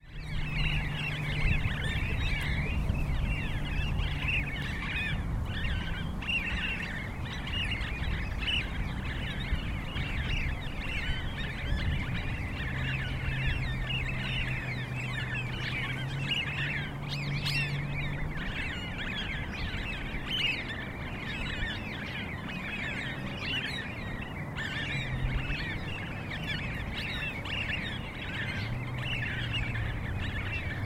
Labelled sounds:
Grey Hypocolius (Hypocolius ampelinus)
- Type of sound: call
- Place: Lulu Island, Abu Dhabi, United Arab Emirates
- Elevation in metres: 0
- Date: 2015-03-20 08:00
- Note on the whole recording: Excited flock calling en-masse. Up to 40 birds, mostly hidden in crown of low Acacia tree. Same flock as in recording XC223679